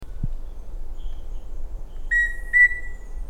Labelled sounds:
Rufous-breasted Antthrush (Formicarius rufipectus)
- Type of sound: song
- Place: Mindo, Pichincha, Ecuador
- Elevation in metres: 1800
- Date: 2006-09-24